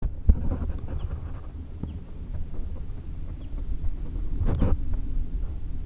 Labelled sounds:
Common Chaffinch (Fringilla coelebs)
- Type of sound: flight call
- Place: lora del río, sevilla, andalucía, Spain
- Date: 2014-01-08